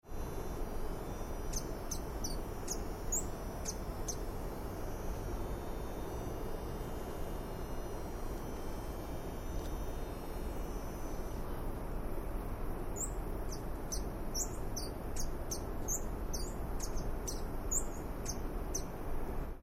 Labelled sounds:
Green-and-white Hummingbird (Elliotomyia viridicauda)
- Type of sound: song
- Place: Santuario Historico Machu Picchu, Urubamba, Cuzco, Peru
- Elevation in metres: 2300
- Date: 2014-10-22 15:00